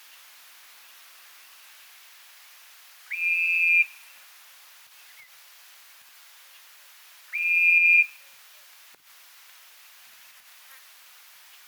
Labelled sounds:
Brubru (Nilaus afer)
- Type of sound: song